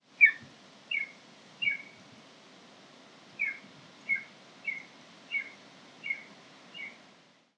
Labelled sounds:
Golden Eagle (Aquila chrysaetos)
- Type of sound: call
- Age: juvenile
- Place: Styggrubba, Vilhelmina Municipality, Västerbottens län, Sweden
- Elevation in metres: 550
- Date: 2022-09-20 18:00